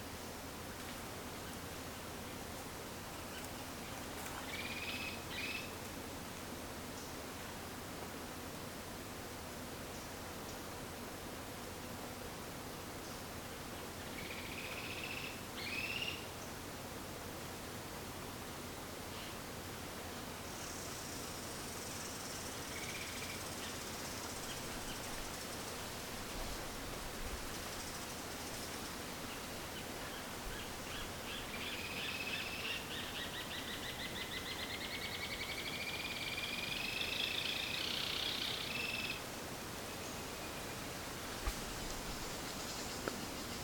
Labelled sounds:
Rufous-tailed Jacamar (Galbula ruficauda)
- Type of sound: call, song
- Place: Tikal National Park, Peten, Guatemala
- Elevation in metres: 300
- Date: 2016-12-18 14:30